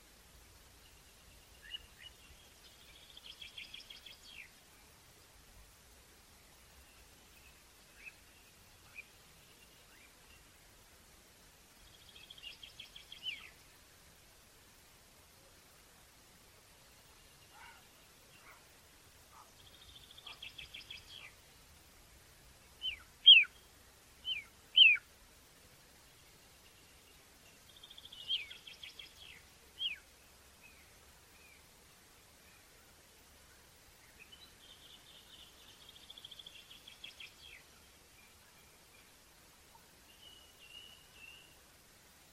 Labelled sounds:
Little Ringed Plover (Charadrius dubius)